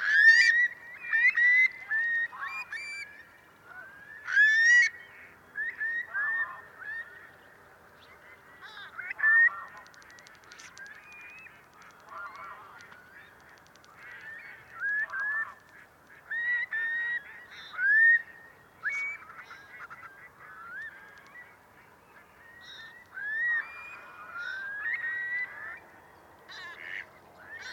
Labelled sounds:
Eurasian Curlew (Numenius arquata)
- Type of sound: call